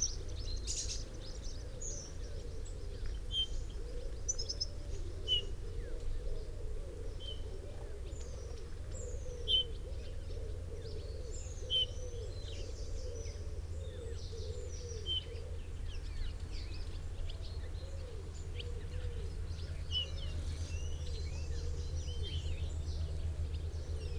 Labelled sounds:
Eurasian Bullfinch (Pyrrhula pyrrhula)
- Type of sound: call